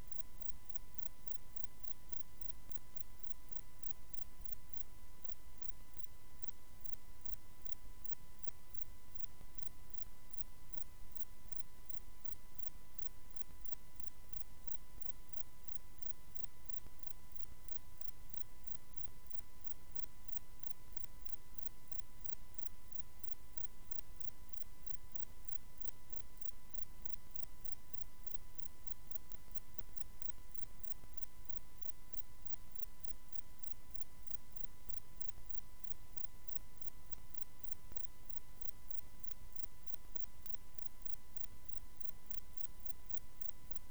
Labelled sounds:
Bog Bush-cricket (Metrioptera brachyptera)
- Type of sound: calling song